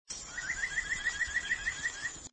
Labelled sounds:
Bright-rumped Attila (Attila spadiceus)
- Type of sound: call
- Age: adult
- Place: Camp Site Sepriato2, Cusco, coordinates-11.49, -72.47, Peru
- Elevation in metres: 400
- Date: 2007-07-21 08:00
- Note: Calls of one attila. Tall forest with Guadua bamboo. Identified by DanLane